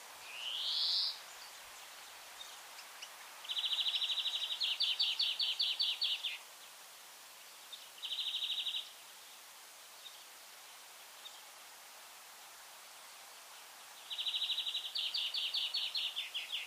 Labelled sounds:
European Greenfinch (Chloris chloris)
- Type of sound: song